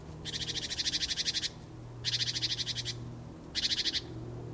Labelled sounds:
Great Tit (Parus major)
- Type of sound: alarm call
- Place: Zeltweg, Austria
- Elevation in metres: 650
- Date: 2015-11-07 15:00